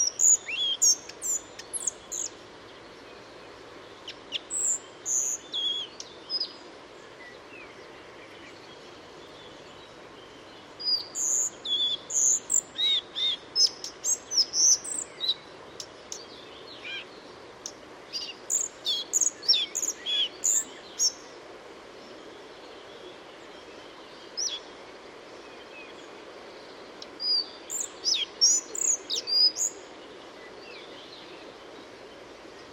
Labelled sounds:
Collared Flycatcher (Ficedula albicollis)
- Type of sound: song